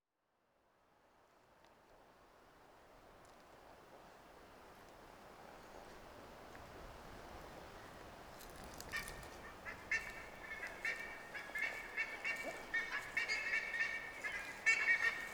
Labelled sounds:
Black-faced Ibis (Theristicus melanopis)
- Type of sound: alarm call, call, flight call
- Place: Hotel Termas Puyehue, Chile
- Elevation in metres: 320
- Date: 2023-11-01 18:30